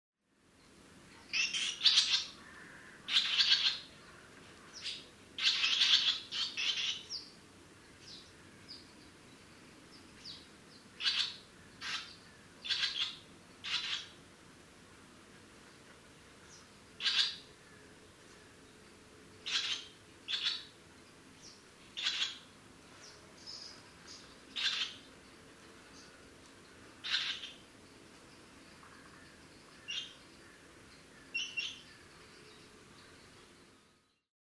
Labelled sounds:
Barn Swallow (Hirundo rustica)
- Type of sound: begging call
- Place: Saeftinghe, Zeeland, Netherlands
- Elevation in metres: 0
- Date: 2021-09-02 09:30